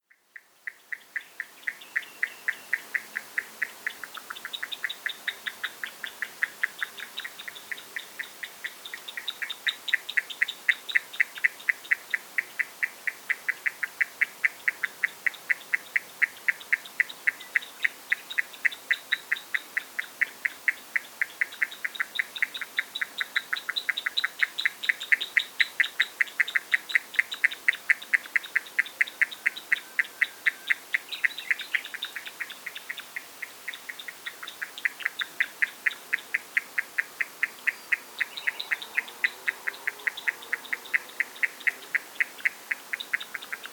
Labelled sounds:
European Nightjar (Caprimulgus europaeus)
- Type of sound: call
- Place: Italy Avesa, Verona, Veneto, Italy
- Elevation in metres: 100
- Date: 2011-05-13 21:30